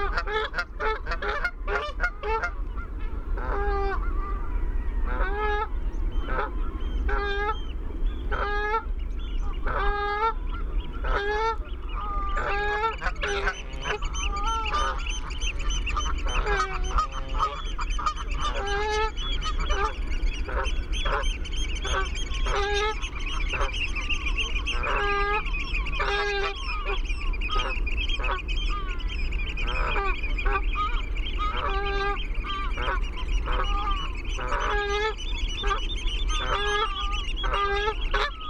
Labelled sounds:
Canada Goose (Branta canadensis)
- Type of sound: call